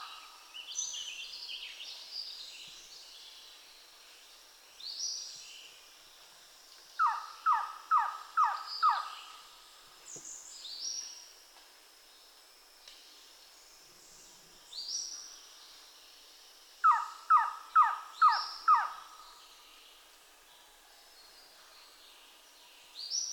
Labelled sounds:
Mountain Trogon (Trogon mexicanus)
- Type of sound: song